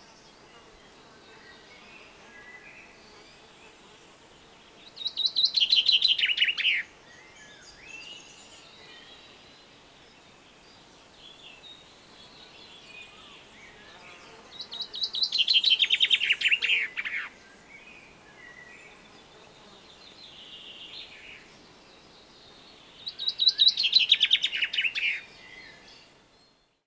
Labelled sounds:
Common Chaffinch (Fringilla coelebs)
- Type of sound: song